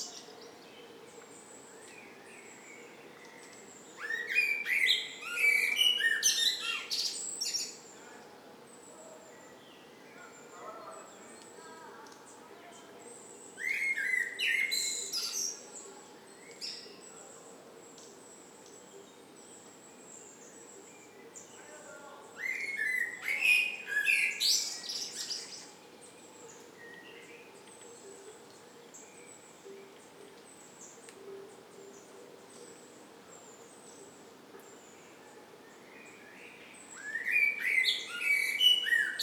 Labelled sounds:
Common Blackbird (Turdus merula)
- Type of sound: song